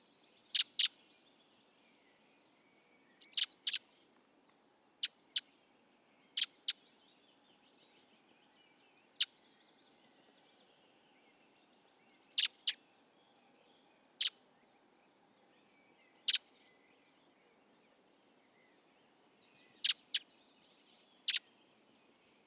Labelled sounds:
Redwing (Turdus iliacus)
- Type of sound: call
- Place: Ärtsjöarna, Falun, Sweden
- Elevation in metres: 180
- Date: 2020-05-03 05:21
- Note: Calls when just perched in a spruce. Started to sing after the recording finished